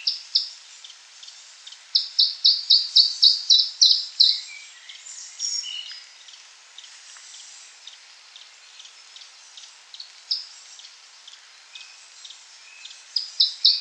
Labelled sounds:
Iberian Chiffchaff (Phylloscopus ibericus)
- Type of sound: song